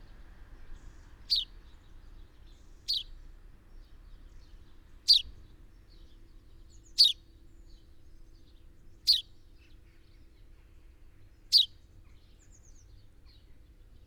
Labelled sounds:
Eurasian Tree Sparrow (Passer montanus)
- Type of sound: call